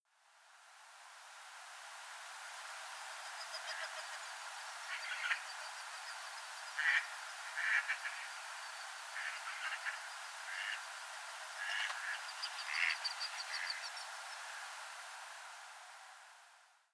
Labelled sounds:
Mallard (Anas platyrhynchos)
- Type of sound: flight call, wingbeats
- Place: Tychy Hetmańska (near Tychy), Tychy, śląskie, Poland
- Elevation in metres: 260
- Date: 2019-04-24 00:38